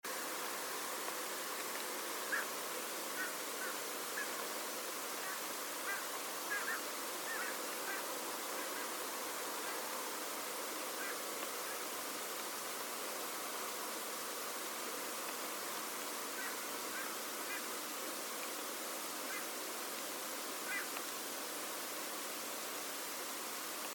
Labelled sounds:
Barnacle Goose (Branta leucopsis)
- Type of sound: nocturnal flight call
- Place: Great Britain (near Stirling), Stirling, Scotland, United Kingdom
- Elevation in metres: 10
- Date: 2020-10-18 01:00